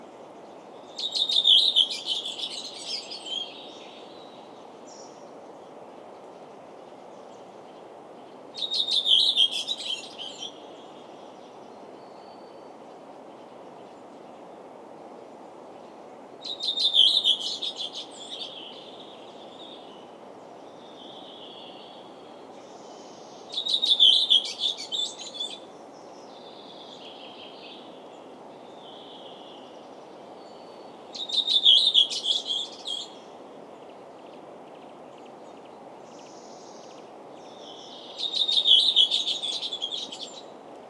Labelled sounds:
Redwing (Turdus iliacus)
- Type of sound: song
- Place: Baggböle, Umeå, Västerbottens län, Sweden
- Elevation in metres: 10
- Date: 2017-06-29 06:30